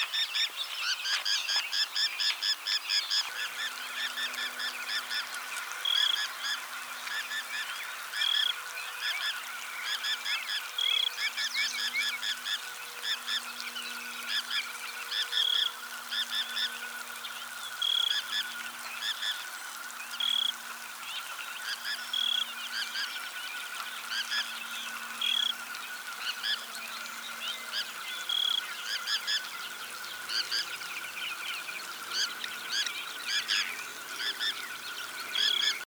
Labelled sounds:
Forster's Tern (Sterna forsteri)
- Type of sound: call